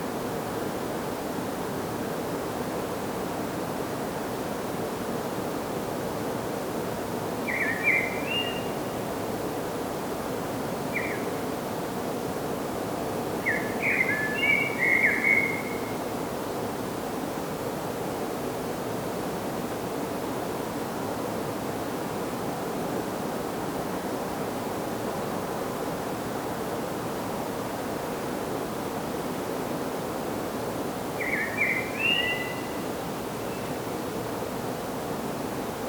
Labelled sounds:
Common Blackbird (Turdus merula)